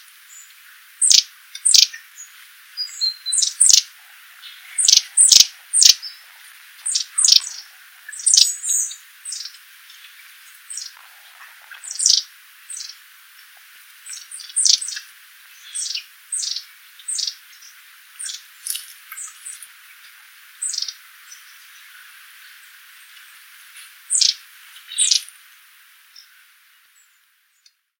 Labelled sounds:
Long-tailed Tit (Aegithalos caudatus)
- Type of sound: call